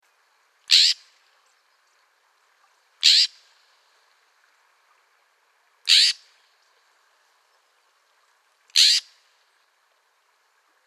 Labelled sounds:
California Scrub Jay (Aphelocoma californica)
- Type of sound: call
- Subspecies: obscura
- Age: adult
- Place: Mike's Sky Rancho, Sierra San Pedro Martir, Baja California, Mexico
- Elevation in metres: 1200
- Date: 2021-05-18 09:02
- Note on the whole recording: one of two birds calling from 2 m up in chaparral; different from any recorded before